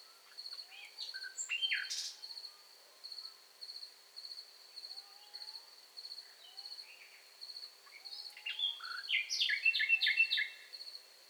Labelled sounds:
Common Nightingale (Luscinia megarhynchos)